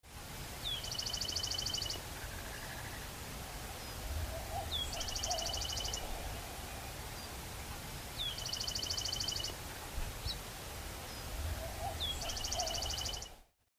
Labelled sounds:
Bewick's Wren (Thryomanes bewickii)
- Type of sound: song
- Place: Neals Lodges, Concan, TX, United States